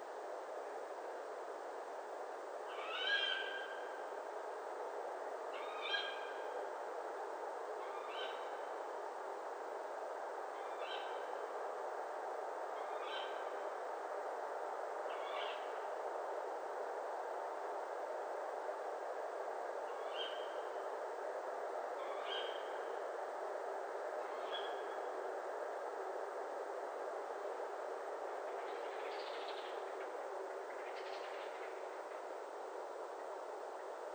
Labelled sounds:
Tawny Owl (Strix aluco)
- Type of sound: call